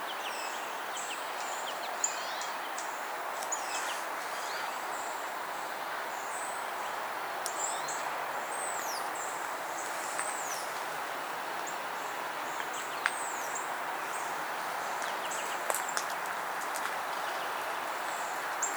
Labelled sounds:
Buff-bellied Hummingbird (Amazilia yucatanensis)